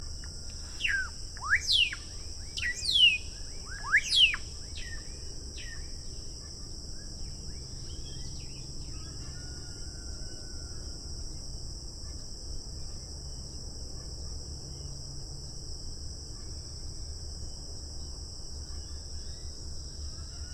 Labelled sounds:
Melodious Blackbird (Dives dives)
- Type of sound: song
- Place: Minatitlán, Minatitlán, Veracruz, Mexico
- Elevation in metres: 20
- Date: 2017-01-18 07:30